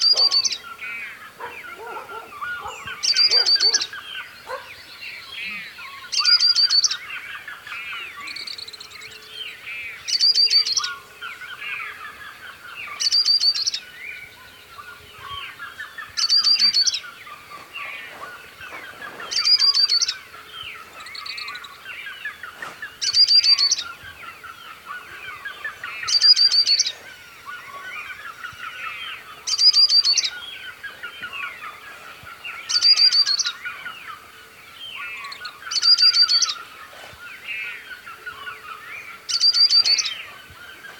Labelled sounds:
Southern Beardless Tyrannulet (Camptostoma obsoletum)
- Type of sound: song